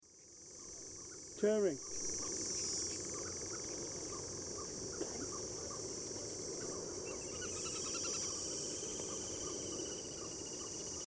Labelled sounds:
Plain Nightjar (Caprimulgus inornatus)
- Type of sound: song
- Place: Al Arida, Jazan, Saudi Arabia
- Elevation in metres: 170
- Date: 2022-08-19 18:00